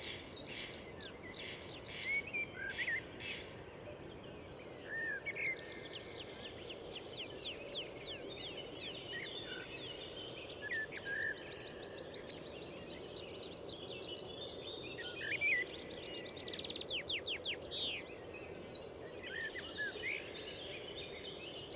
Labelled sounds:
Corn Crake (Crex crex)
- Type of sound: song